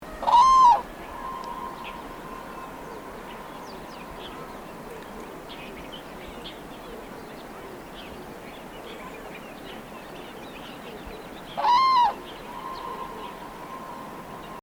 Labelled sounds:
Black-necked Crane (Grus nigricollis)
- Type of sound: song
- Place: Sangti Valley, Arunachal Pradesh, India
- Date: 2009-02-10
- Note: Single wintering bird feeding in paddies